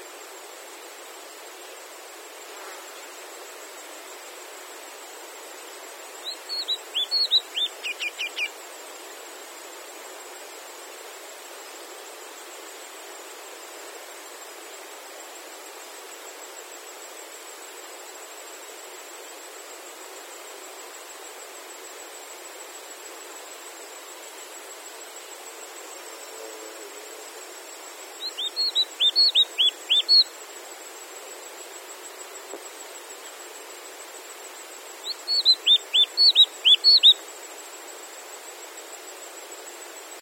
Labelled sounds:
Plumbeous Seedeater (Sporophila plumbea)
- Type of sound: song